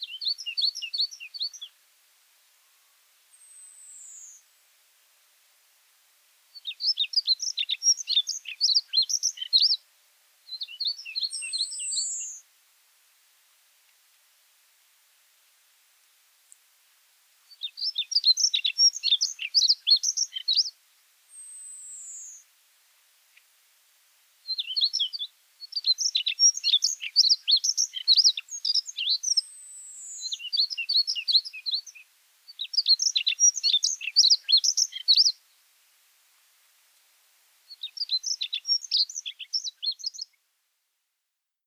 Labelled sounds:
Himalayan Rubythroat (Calliope pectoralis)